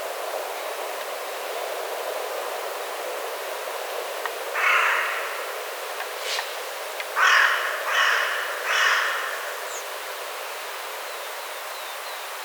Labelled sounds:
Carrion Crow (Corvus corone)
- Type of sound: call